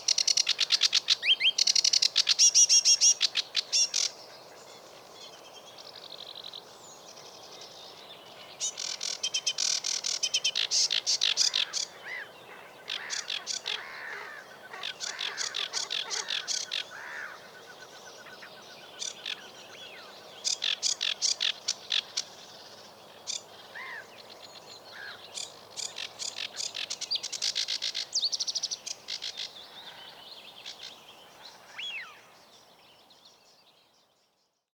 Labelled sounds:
Sedge Warbler (Acrocephalus schoenobaenus)
- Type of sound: song